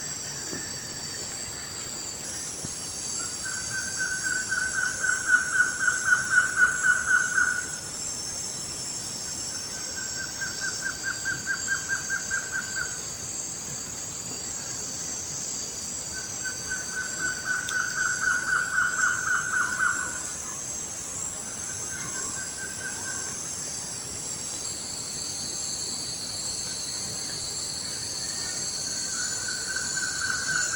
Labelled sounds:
Gartered Trogon (Trogon caligatus)
- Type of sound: song